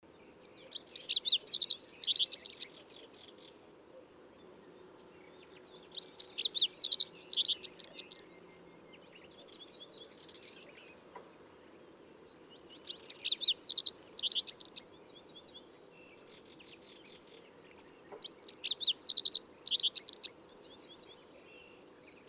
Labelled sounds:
Rock Bunting (Emberiza cia)
- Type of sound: song
- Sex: male
- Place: Serra de Rubió, Anoia, Catalunya, Spain
- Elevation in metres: 800
- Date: 2018-06-25 08:35